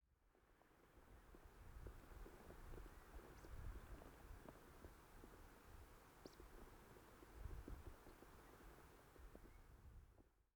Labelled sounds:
Eurasian Woodcock (Scolopax rusticola)
- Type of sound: nocturnal flight call
- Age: adult
- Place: Rùm, Highland Council, Scotland, United Kingdom
- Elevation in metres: 10
- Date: 2022-03-13 05:55